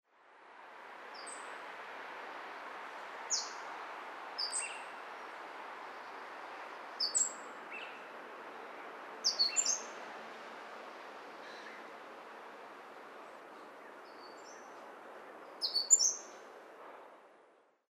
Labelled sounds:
Mistletoebird (Dicaeum hirundinaceum)
- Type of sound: call, song
- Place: Port Douglas, Queensland, Australia
- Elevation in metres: 10
- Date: 2015-08-17 06:00